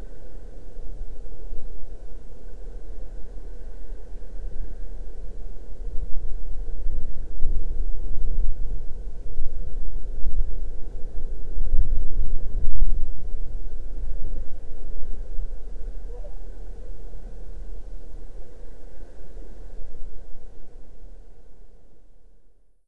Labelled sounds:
Tundra Swan (Cygnus columbianus)
- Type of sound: nocturnal flight call